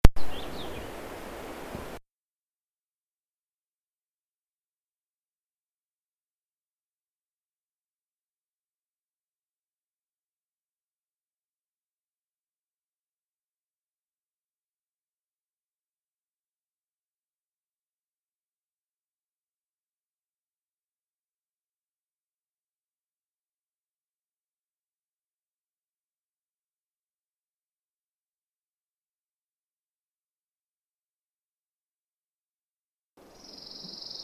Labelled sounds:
Chipping Sparrow (Spizella passerina)
- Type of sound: song
- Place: Cienega Canyon, Sandia Mountains, New Mexico, United States
- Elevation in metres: 2300
- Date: 2017-05-28 09:30
- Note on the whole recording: Sewing machine song, very fast. Bird was in a glade of tall conifers with understory of Gambel Oak and some open hillside